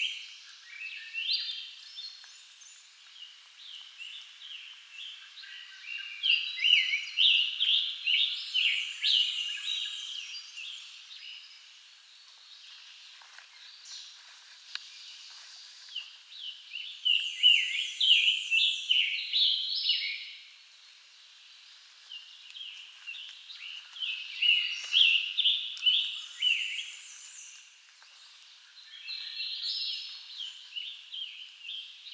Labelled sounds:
Scarlet Tanager (Piranga olivacea)
- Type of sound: song